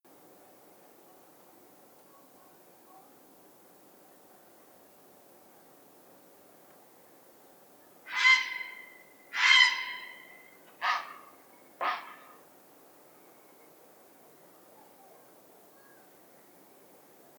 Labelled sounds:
Grey Heron (Ardea cinerea)
- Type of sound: flight call, nocturnal flight call
- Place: Ida Gerhard, Netherlands
- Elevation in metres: 10
- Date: 2020-05-10 02:08